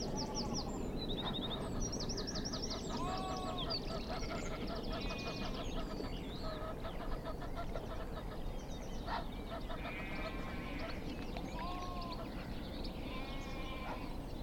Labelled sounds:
Egyptian Goose (Alopochen aegyptiaca)
- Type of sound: call
- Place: Cock Ash Lake (near Sellindge), Kent, England, United Kingdom
- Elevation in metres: 70
- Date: 2023-05-11 08:30